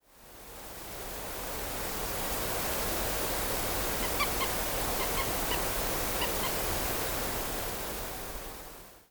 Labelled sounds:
Common Moorhen (Gallinula chloropus)
- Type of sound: nocturnal flight call
- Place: Niton, Isle of Wight, England, United Kingdom
- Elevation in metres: 90
- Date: 2021-04-27 22:55
- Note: Passive recording. Amplified